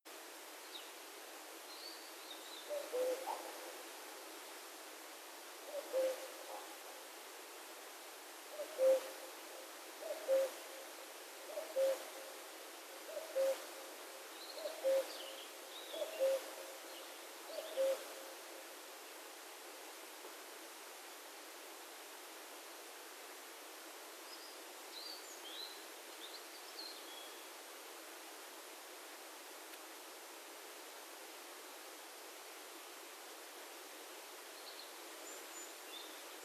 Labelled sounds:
Common Cuckoo (Cuculus canorus)
- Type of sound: song
- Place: East of awo-Senioren Haunstetten - near Augsburg, Germany
- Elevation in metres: 500
- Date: 2015-06-10 19:00
- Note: in mixed forest -- "sound was trapped"